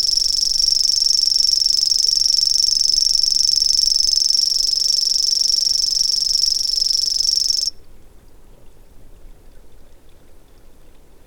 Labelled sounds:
Common Grasshopper Warbler (Locustella naevia)
- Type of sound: song